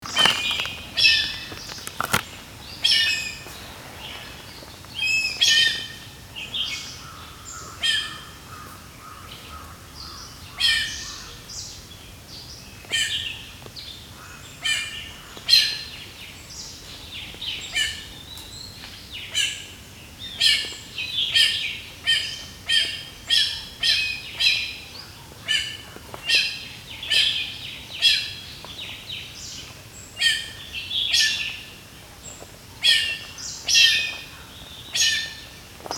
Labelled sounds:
Indian Grey Hornbill (Ocyceros birostris)
- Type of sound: call, song
- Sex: female, male
- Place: Yeoor hills, Thane, Maharashtra, India
- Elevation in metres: 70
- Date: 2013-12-30 09:15